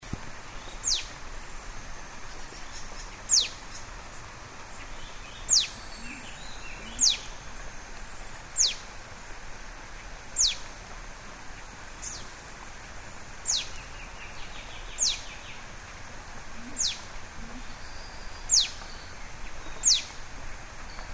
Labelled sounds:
Mountain Bulbul (Ixos mcclellandii)
- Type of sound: call
- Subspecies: peracensis
- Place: Fraser's Hill, Pahang, Malaysia
- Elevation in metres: 1180
- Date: 2011-09-10 06:45